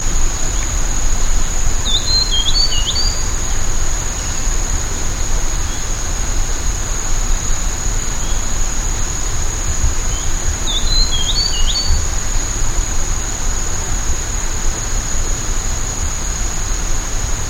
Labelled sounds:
Huet's Fulvetta (Alcippe hueti)
- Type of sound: song
- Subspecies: hueti
- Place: Guangdong province, Nan Kun Shan, China
- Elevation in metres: 550
- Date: 2011-07-03